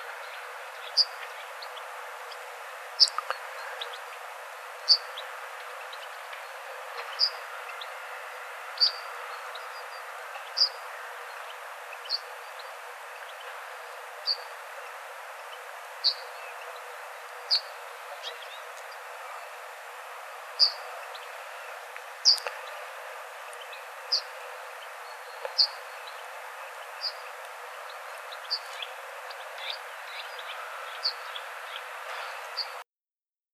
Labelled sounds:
Yellowhammer (Emberiza citrinella)
- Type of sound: call